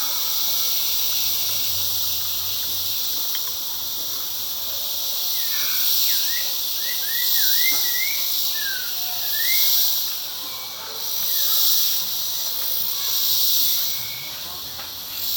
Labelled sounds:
Audubon's Oriole (Icterus graduacauda)
- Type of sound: song